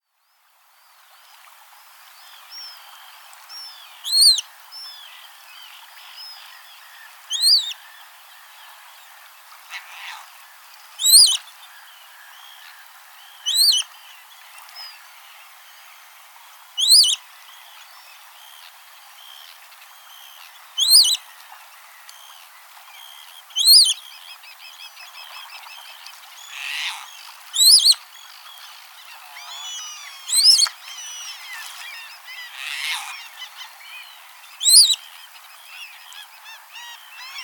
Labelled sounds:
Caspian Tern (Hydroprogne caspia)
- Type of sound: begging call, call
- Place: Robertsfors Ö, Robertsfors Municipality, Västerbottens län, Sweden
- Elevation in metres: 0
- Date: 2020-07-20 21:30
- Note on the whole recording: Audiomoth Recording, adult calling and juvenile begging